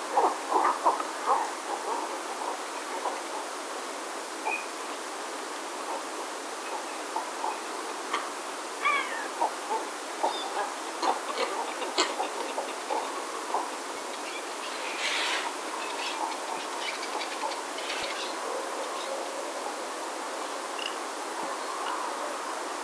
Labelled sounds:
Western Cattle Egret (Bubulcus ibis)
- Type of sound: call